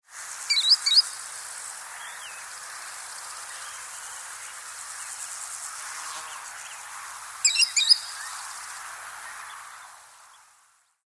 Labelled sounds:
Green Sandpiper (Tringa ochropus)
- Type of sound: call, flight call
- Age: adult
- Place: Gmina Baranów (near Baranów), powiat grodziski, Mazowieckie, Poland
- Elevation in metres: 90
- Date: 2021-07-25 12:00